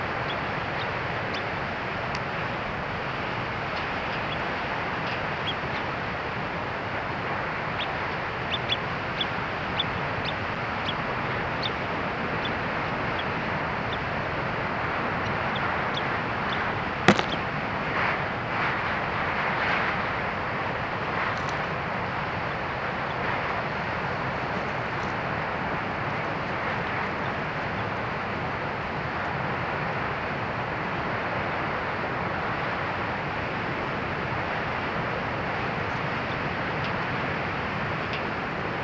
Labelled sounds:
Sanderling (Calidris alba)
- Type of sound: nocturnal flight call
- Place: Cost ar Reun, Ouessant, Finistère, Bretagne, France
- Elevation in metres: 20
- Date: 2019-09-26 01:00